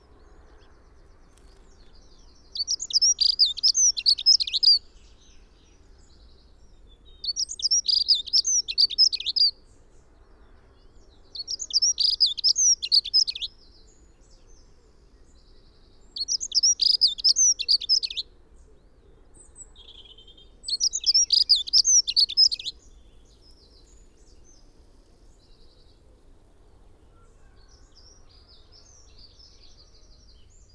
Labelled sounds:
Dunnock (Prunella modularis)
- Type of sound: song
- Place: Ryedale District (near West Lutton), North Yorkshire, England, United Kingdom
- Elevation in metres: 90
- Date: 2017-03-31 07:38